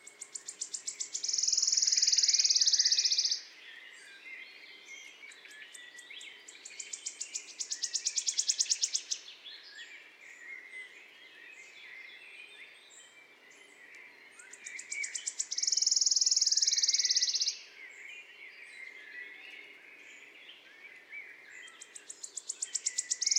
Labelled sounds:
Wood Warbler (Phylloscopus sibilatrix)
- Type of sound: song